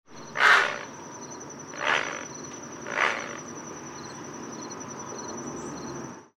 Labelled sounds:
Great Blue Heron (Ardea herodias)
- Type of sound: call
- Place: Chincoteague National Wildlife Refuge, Accomack County, Virginia, United States
- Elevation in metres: 0
- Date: 2017-10-23 09:00